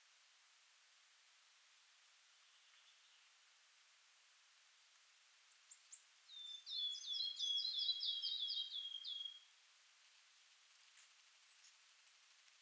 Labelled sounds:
Red-breasted Flycatcher (Ficedula parva)
- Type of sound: song